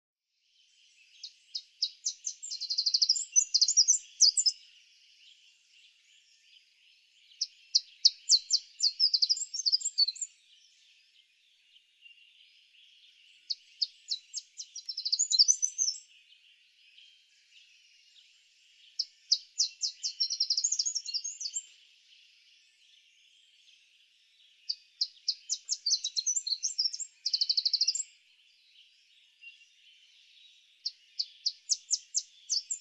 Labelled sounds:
Purple-banded Sunbird (Cinnyris bifasciatus)
- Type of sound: song
- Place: Kasanka National Park, Northern Province, Zambia
- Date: 2016-09-22 05:45